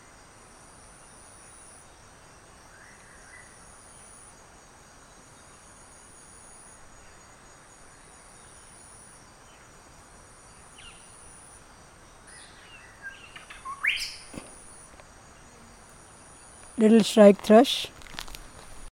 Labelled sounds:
Rufous Shrikethrush (Colluricincla rufogaster)
- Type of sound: call